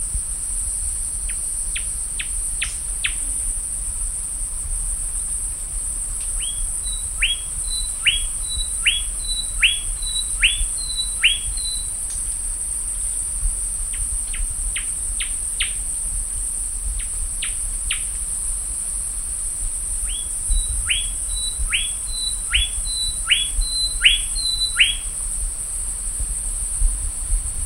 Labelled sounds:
Rusty-breasted Whistler (Pachycephala fulvotincta)
- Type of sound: song
- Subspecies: javana
- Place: Sumbermalang, Kabupaten Situbondo, Jawa Timur, Indonesia
- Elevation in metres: 1400
- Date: 1989-07-02 12:20